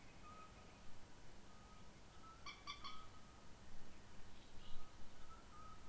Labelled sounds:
Common Moorhen (Gallinula chloropus)
- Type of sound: nocturnal flight call
- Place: Cuenca Alta del Manzanares (near Soto del Real), Madrid, Comunidad de Madrid, Spain
- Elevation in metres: 950
- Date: 2020-05-28 05:30